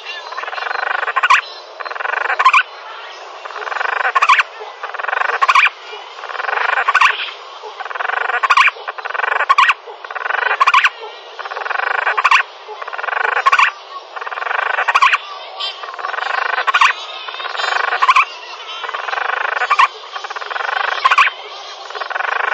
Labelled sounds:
Band-rumped Storm Petrel (Hydrobates castro)
- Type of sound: song